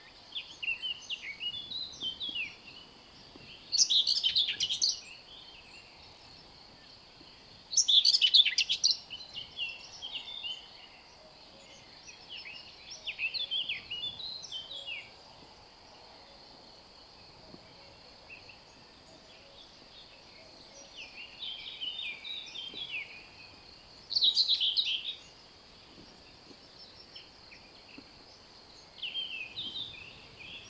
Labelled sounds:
Common Whitethroat (Curruca communis)
- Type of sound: call, song
- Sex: female, male
- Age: adult
- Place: Arrondissement de Châtellerault (near Aulnay), Vienne, Nouvelle-Aquitaine, France
- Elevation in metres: 80
- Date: 2021-04-24 10:30